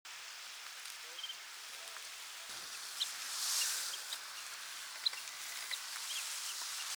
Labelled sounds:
Greater Sand Plover (Charadrius leschenaultii)
- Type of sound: call
- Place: Al Hadd, Ash Sharqiyah, Oman
- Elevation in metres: 10
- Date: 2018-01-24 10:00